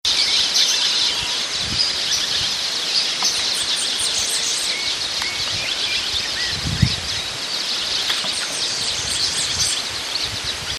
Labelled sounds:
Common Waxbill (Estrilda astrild)
- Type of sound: song
- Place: Viçosa, Minas Gerais, Brazil
- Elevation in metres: 800
- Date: 2012-10-18 10:30